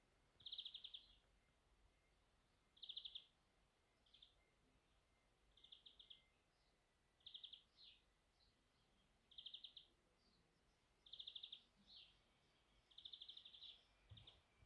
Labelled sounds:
European Greenfinch (Chloris chloris)
- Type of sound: song
- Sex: male
- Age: adult
- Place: Coudray, Mayenne, Pays de la Loire, France
- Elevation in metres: 70
- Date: 2020-04-18 16:00